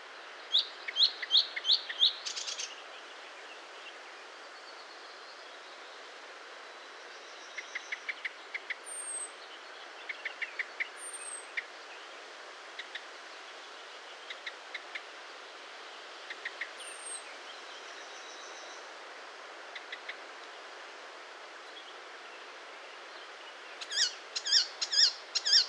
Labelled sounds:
Icterine Warbler (Hippolais icterina)
- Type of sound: song